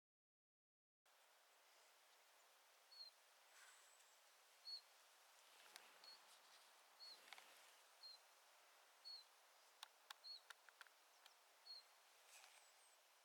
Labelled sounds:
Common Chiffchaff (Phylloscopus collybita)
- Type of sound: call
- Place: Älvkarleby Municipality, Uppsala län, Sweden
- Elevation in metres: 0
- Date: 2021-10-07 09:15
- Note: Call and overall appearance (imo) pro Phylloscopus c. tristis, but only seen briefly